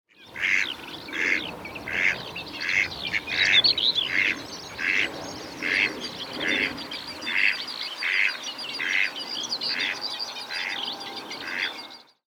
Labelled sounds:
Mallard (Anas platyrhynchos)
- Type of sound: flight call
- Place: Maldon District, Essex, England, United Kingdom
- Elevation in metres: 0
- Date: 2022-05-04 10:00